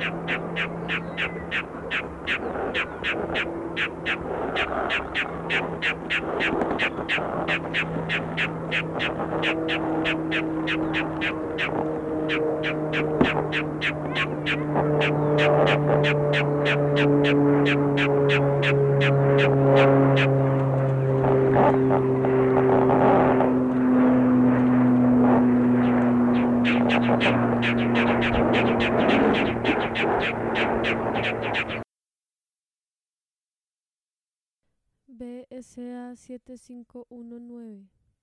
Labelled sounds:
Apolinar's Wren (Cistothorus apolinari)
- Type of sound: call